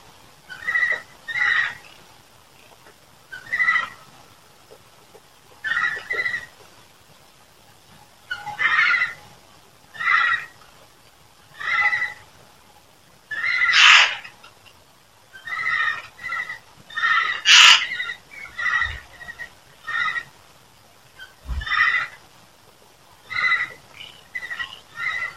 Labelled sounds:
Eurasian Jay (Garrulus glandarius)